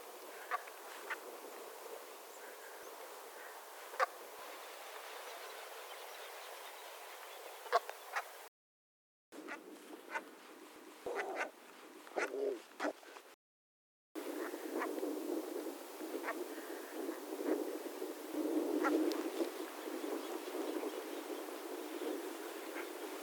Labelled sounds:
Brant Goose (Branta bernicla)
- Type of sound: flight call
- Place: Arrondissement de Dinan (near Beaussais-sur-Mer), Côtes-d'Armor, Bretagne, France
- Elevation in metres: 0
- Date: 2023-02-12 14:30
- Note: 3 exemples de cris en vol